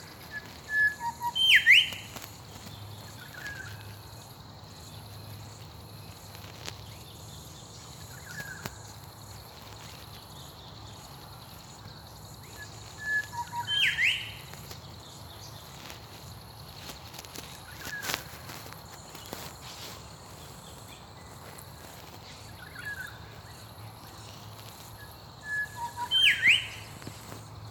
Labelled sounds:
Grey Shrikethrush (Colluricincla harmonica)
- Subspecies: harmonica
- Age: adult
- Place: Aspley, Brisbane City, Queensland, Australia
- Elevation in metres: 30
- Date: 2020-11-19 05:41